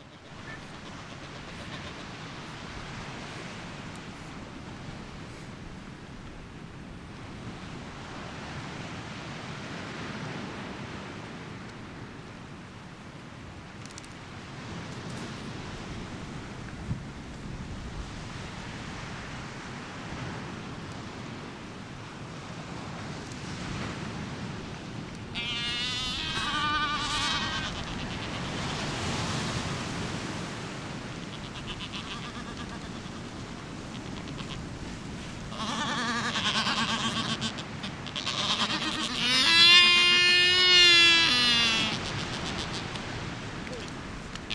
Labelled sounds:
Black-browed Albatross (Thalassarche melanophris)
- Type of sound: call